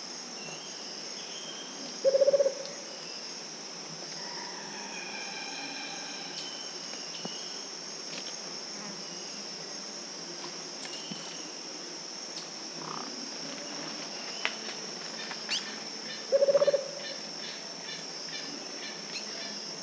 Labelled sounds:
Rufous-capped Motmot (Baryphthengus ruficapillus)